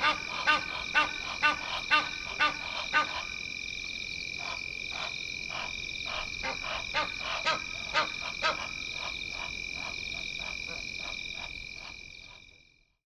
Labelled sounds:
Egyptian Goose (Alopochen aegyptiaca)
- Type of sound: call